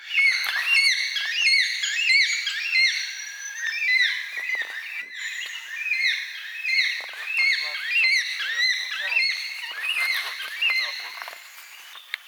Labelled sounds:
Baudin's Black Cockatoo (Zanda baudinii)
- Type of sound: call, flight call
- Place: Deepdene, Shire of Augusta-Margaret River, Western Australia, Australia
- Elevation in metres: 70
- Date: 2018-12-06 10:00
- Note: Same pair as XC464399 at top of dead tree in dense woods, about 20 meters above ground. Pair were recorded while initially perched and then recorded while flying off